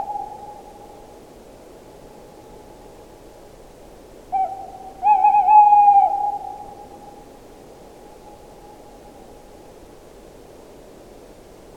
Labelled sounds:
Tawny Owl (Strix aluco)